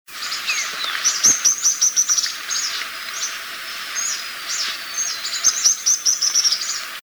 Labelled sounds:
Pallid Spinetail (Cranioleuca pallida)
- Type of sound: song
- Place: Hotel Sao Gotardo, Itamonte, Itamonte, Minas Gerais, Brazil
- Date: 2007-09-23